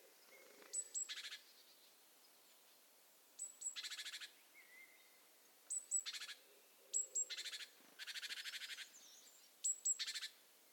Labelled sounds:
Great Tit (Parus major)